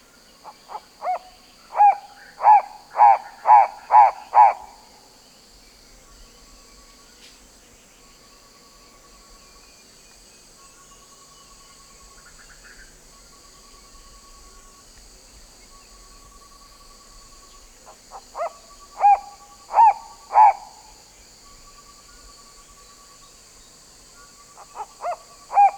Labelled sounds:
Fischer's Turaco (Tauraco fischeri)
- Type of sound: song